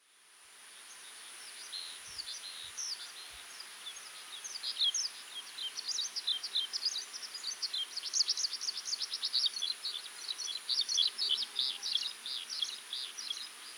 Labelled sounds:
Oriental Skylark (Alauda gulgula)
- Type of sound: song
- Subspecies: gulgula
- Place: Donkoi, Vientiane Prefecture, Laos
- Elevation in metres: 160
- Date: 2022-03-11 08:30